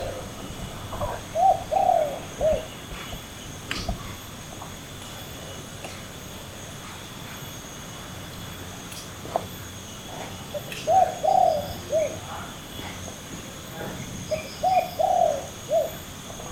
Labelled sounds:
Spotted Dove (Spilopelia chinensis)
- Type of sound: song
- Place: Penang Island, Penang, Malaysia
- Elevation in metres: 320
- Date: 2020-02-09 09:30